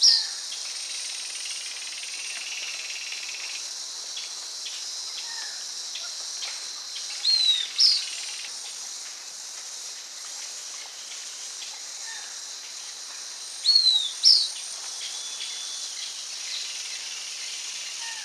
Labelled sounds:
Ruddy-tailed Flycatcher (Terenotriccus erythrurus)
- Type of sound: song